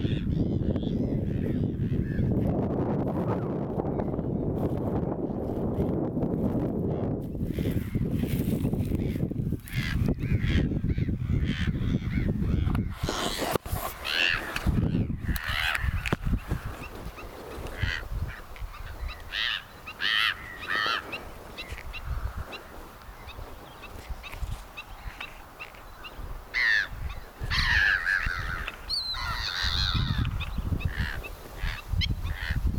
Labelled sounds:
Grey-headed Gull (Chroicocephalus cirrocephalus)
- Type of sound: call